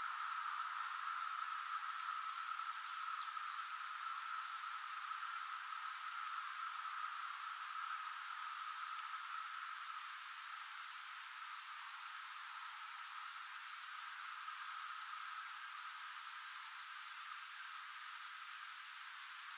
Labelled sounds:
Goldcrest (Regulus regulus)